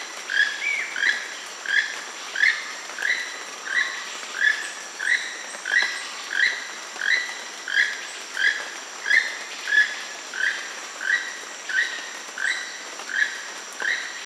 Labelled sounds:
Keel-billed Toucan (Ramphastos sulfuratus)
- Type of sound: song